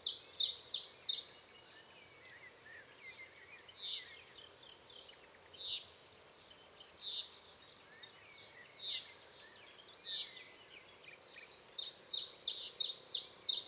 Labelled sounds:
Common Chiffchaff (Phylloscopus collybita)
- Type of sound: song